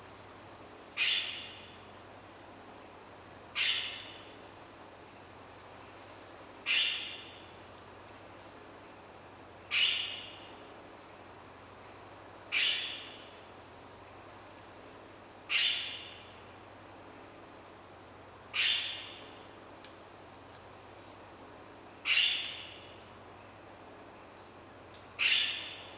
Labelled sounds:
Palawan Peacock-Pheasant (Polyplectron napoleonis)
- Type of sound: call
- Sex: male
- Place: Puerto Princesa Subterranean River NP, Palawan, Philippines
- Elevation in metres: 60
- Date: 2016-04-02 08:35
- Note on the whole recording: After this magnificent ground-dweller tamely approached me up to a few meters on the trail (c. 5' before this recording), he returned to his patch between rattan vegetation from where he started to call (when I left while taping White-browed Shama)